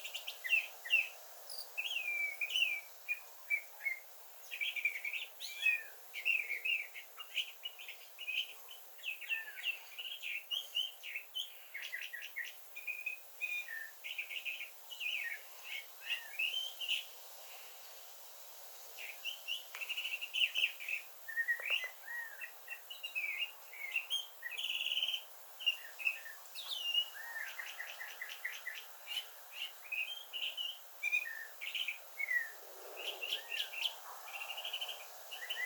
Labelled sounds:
Curve-billed Thrasher (Toxostoma curvirostre)
- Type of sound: song